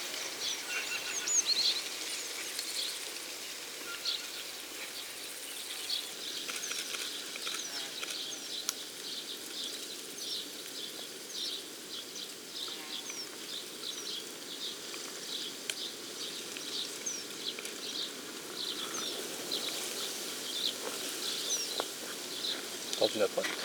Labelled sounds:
White-crowned Penduline Tit (Remiz coronatus)
- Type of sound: call